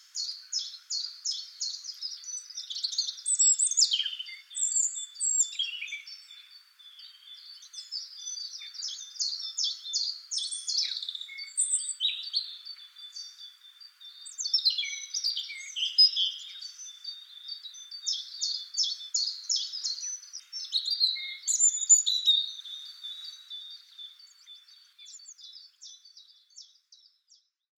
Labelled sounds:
European Robin (Erithacus rubecula)
- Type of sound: song